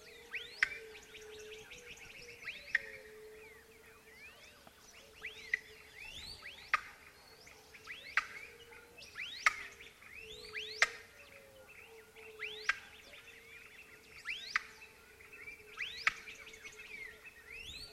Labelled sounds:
Rufous-bellied Chachalaca (Ortalis wagleri)
- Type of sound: call